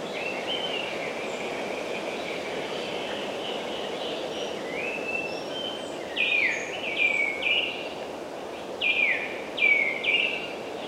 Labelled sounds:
African Emerald Cuckoo (Chrysococcyx cupreus)
- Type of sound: song